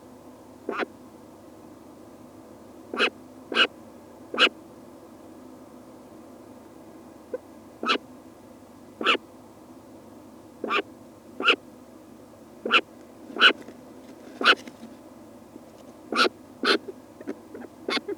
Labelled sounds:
Snow Petrel (Pagodroma nivea)
- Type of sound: call